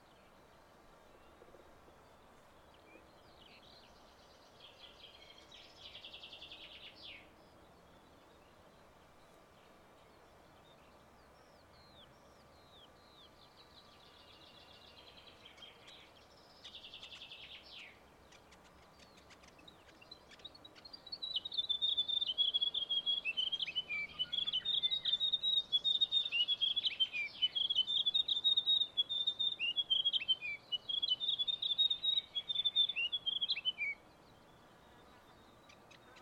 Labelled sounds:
Grey Gerygone (Gerygone igata)
- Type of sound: song
- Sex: male
- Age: adult
- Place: Kaikoura Flat, Kaikoura District, Canterbury, New Zealand
- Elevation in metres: 70
- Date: 2019-11-25 10:13
- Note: No editing. Recorded with Sennheiser K6 shotgun mic and PMD661 Marantz field recorder. No parabola, just a Rycote Softie wind shield. Grey warblers starts singing at 0:18